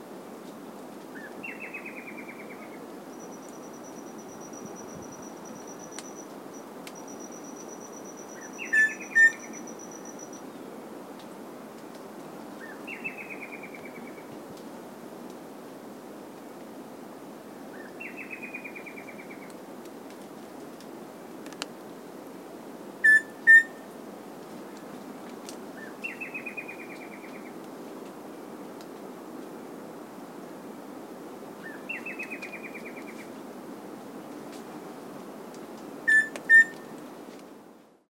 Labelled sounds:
Rufous-breasted Antthrush (Formicarius rufipectus)
- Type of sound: song